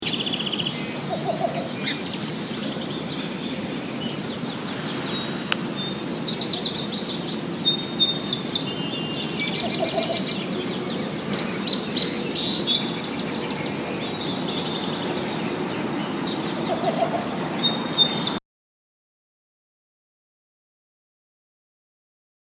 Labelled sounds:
Least Bittern (Ixobrychus exilis)
- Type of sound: call
- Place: Beverly Hills, Los Angeles County, California, United States
- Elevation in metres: 260
- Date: 2015-03-19 08:30
- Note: The recording is only clipped